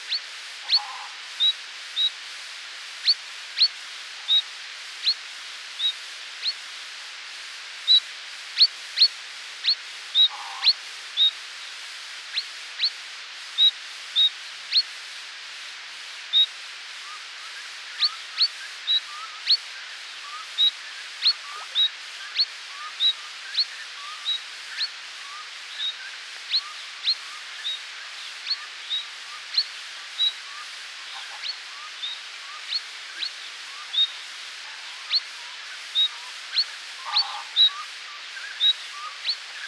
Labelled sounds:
Crimson-fronted Cardinal (Paroaria baeri)
- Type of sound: dawn song